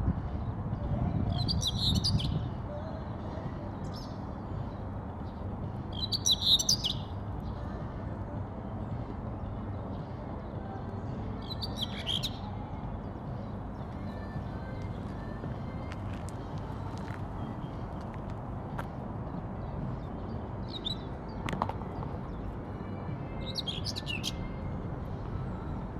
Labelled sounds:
Common Whitethroat (Curruca communis)
- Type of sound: song
- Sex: male
- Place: L'vivs'ka city council (near L'viv), L'vivs'ka oblast, Ukraine
- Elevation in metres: 300
- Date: 2020-05-10 09:30